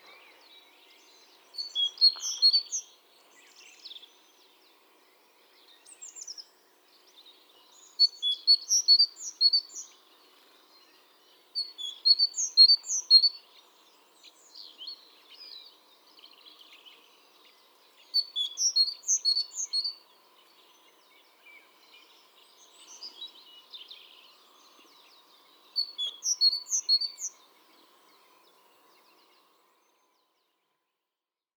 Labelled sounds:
Great Tit (Parus major)
- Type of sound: song